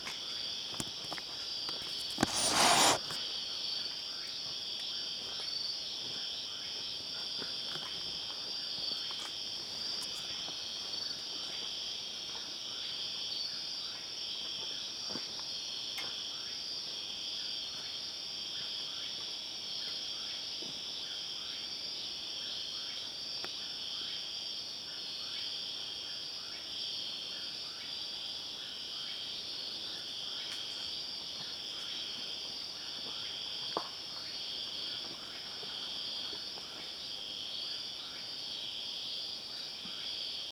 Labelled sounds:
Mexican Whip-poor-will (Antrostomus arizonae)
- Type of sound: song
- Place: Chalatenango, El Salvador
- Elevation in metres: 1300
- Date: 2019-04-14 16:30